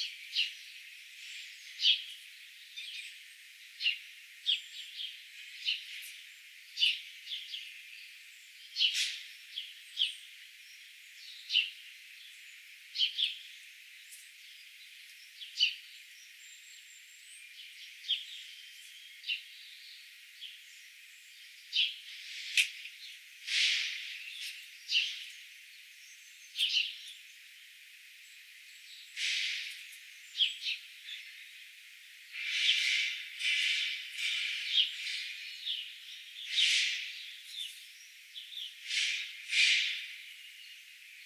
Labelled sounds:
House Sparrow (Passer domesticus)